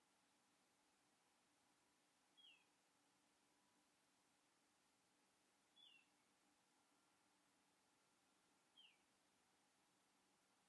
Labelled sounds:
Little Ringed Plover (Charadrius dubius)
- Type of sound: nocturnal flight call
- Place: Great Britain (near Nafferton), East Riding of Yorkshire, England, United Kingdom
- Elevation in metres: 10
- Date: 2020-04-06 01:35
- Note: Originally unknown bird call - 9 calls. Three clearest calls here. Noise reduction and high pass filter applied. LRP identified by Nocmig Whatsapp